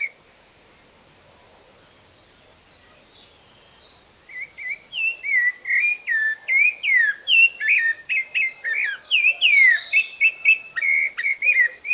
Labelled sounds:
Rufous-bellied Thrush (Turdus rufiventris)
- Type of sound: song